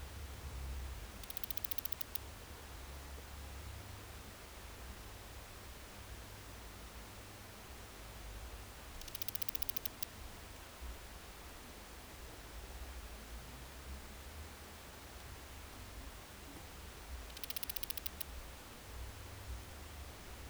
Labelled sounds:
Andros Bright Bush-cricket (Poecilimon klausgerhardi)
- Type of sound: calling song